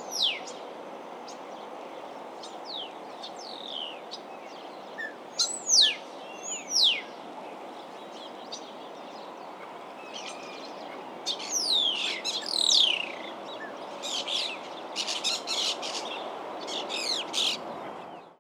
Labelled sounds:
Spotless Starling (Sturnus unicolor)
- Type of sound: call